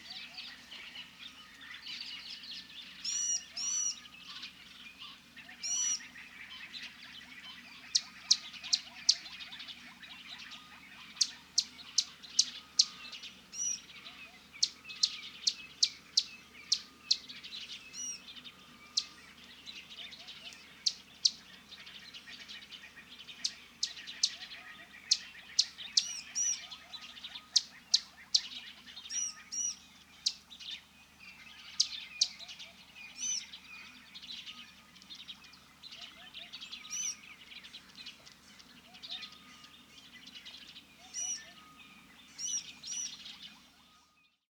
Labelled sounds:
Tawny-flanked Prinia (Prinia subflava)
- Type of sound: call